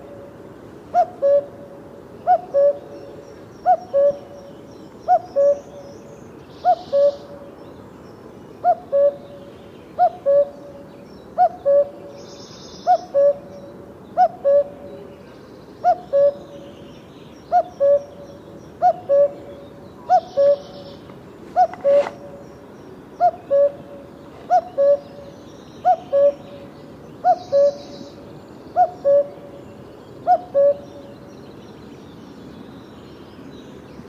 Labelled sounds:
Common Cuckoo (Cuculus canorus)
- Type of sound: song